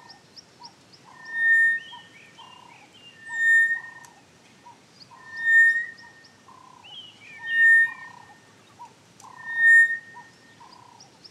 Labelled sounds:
Tropical Boubou (Laniarius major)
- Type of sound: song